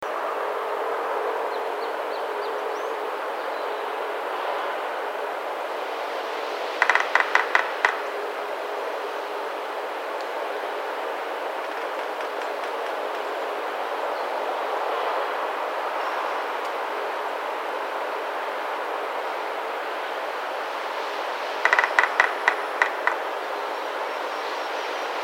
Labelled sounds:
Red-breasted Sapsucker (Sphyrapicus ruber)
- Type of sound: drumming
- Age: adult
- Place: Kelley Point Park, North Portland, Multnomah County, Oregon, United States
- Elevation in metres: 10
- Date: 2020-03-19 12:18
- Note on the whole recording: Two birds drumming